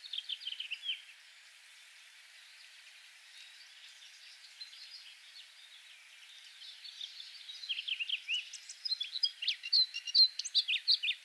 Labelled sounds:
Lawrence's Goldfinch (Spinus lawrencei)
- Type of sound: song